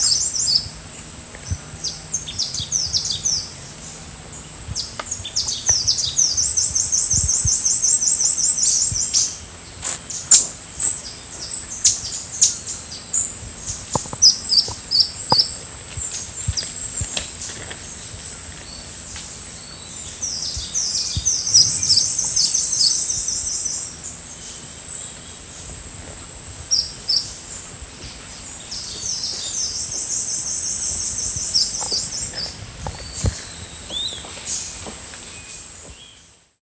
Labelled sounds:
Grey Elaenia (Myiopagis caniceps)
- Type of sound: call
- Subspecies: parambae
- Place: Esmeraldas: 23 road km NNW Alto Tambo, 2 km N main road, Ecuador
- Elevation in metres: 250
- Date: 2002-02-15 10:30